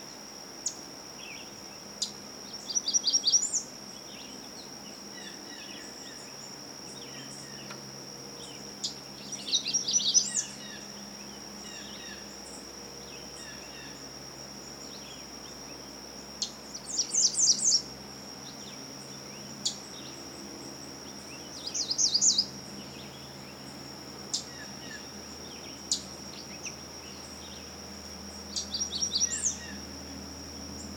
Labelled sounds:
Canada Warbler (Cardellina canadensis)